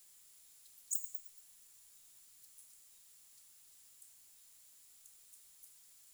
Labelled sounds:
Common Black Mastiff Bat (Molossus rufus)
- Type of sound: social call
- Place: Finca 63, Puntarenas Province, Costa Rica
- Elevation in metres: 30
- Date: 2023-06-02 17:30